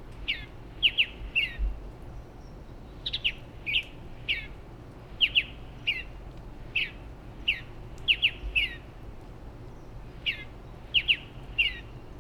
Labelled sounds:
Western Bluebird (Sialia mexicana)
- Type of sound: song